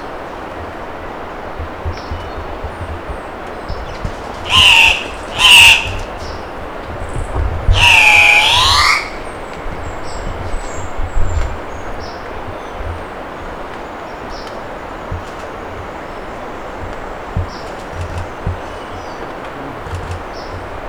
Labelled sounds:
Andean Cock-of-the-rock (Rupicola peruvianus)
- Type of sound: call